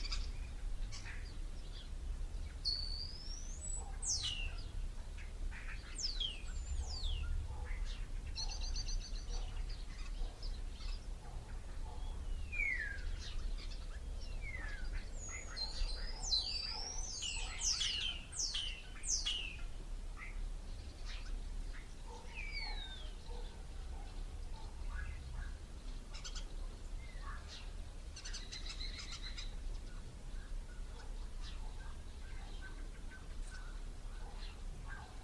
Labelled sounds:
Spotless Starling (Sturnus unicolor)